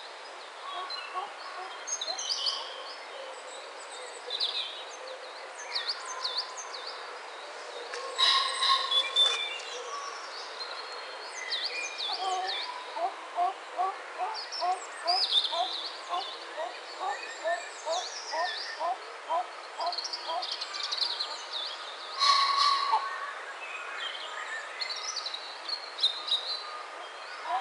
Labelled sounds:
Common Pheasant (Phasianus colchicus)